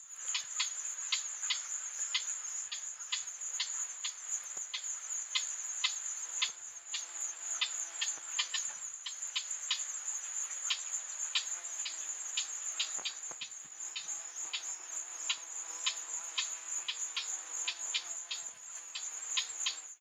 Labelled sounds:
Western Olivaceous Warbler (Iduna opaca)
- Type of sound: call
- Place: Simal, Fatick, Senegal
- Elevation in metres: 2
- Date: 2018-12-20 08:30